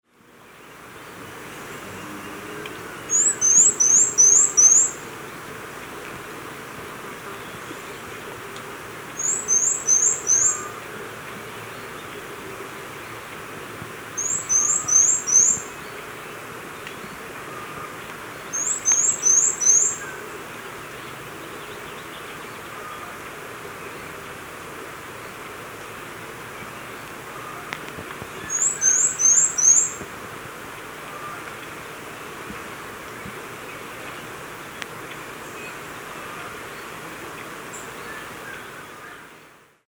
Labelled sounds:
Fawn-breasted Tanager (Pipraeidea melanonota)
- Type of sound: song
- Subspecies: venezuelensis
- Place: Azuay: upper Yunguilla Valley, Ecuador
- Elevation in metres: 1650
- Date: 2002-03-02